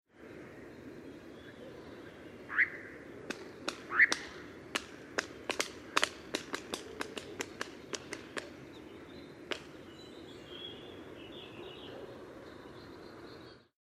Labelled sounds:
European Nightjar (Caprimulgus europaeus)
- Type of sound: call
- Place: Kalmthoutse Heide, Antwerpen, Belgium
- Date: 2008-05-31 23:05
- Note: Wing clapping during short flights about 10m above the ground